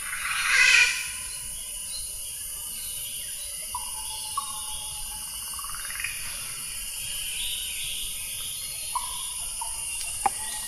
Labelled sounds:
Malayan Black Magpie (Platysmurus leucopterus)